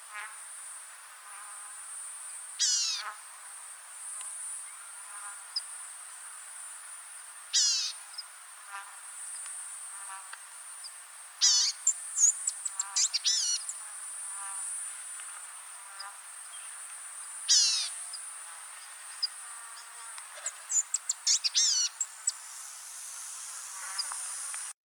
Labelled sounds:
Blue-grey Gnatcatcher (Polioptila caerulea)